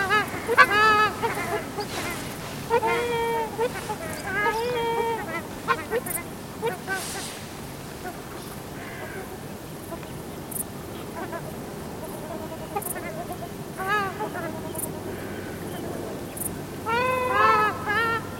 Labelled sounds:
Ruddy Shelduck (Tadorna ferruginea)